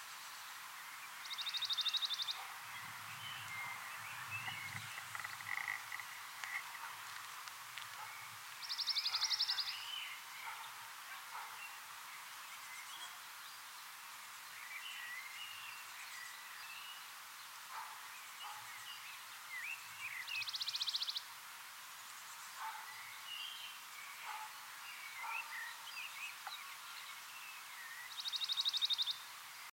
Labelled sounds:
Western Bonelli's Warbler (Phylloscopus bonelli)
- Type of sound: song